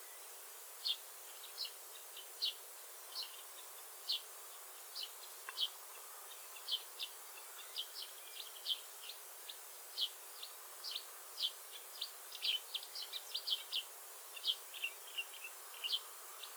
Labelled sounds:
Eurasian Tree Sparrow (Passer montanus)